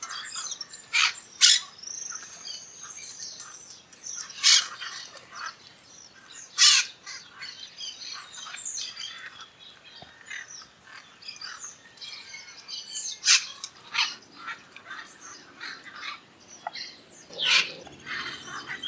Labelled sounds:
Peach-fronted Parakeet (Eupsittula aurea)
- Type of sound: call, song
- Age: adult
- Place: Reserva do Setor Sítio de Recreio Caraíbas-Goiânia, Goiás, Brazil
- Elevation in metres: 750
- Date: 2020-12-08 6:04